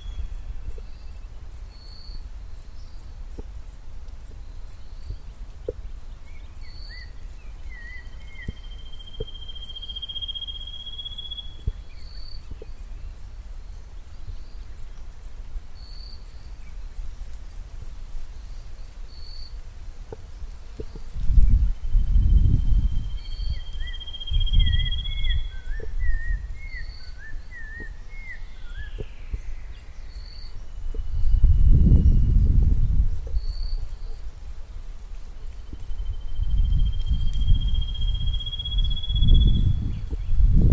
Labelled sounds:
Trilling Cisticola (Cisticola woosnami)
- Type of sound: call